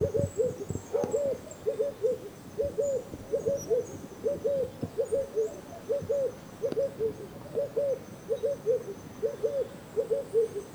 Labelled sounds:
Red-eyed Dove (Streptopelia semitorquata)
- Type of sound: song
- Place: Gwarimpa, Abuja Municipal Area Council, Federal Capital Territory, Nigeria
- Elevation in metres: 460
- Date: 2022-10-10 18:00